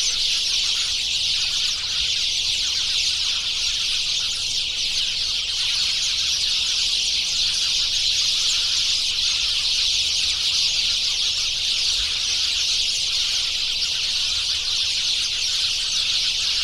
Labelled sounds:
Spanish Sparrow (Passer hispaniolensis)
- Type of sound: call